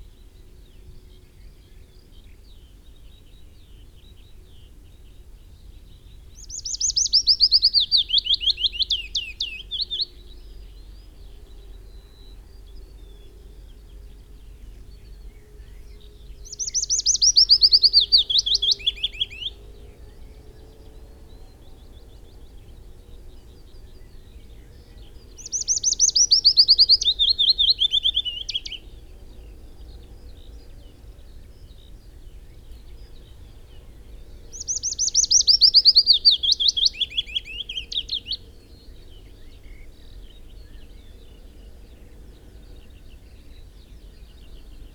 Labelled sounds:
Willow Warbler (Phylloscopus trochilus)
- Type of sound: song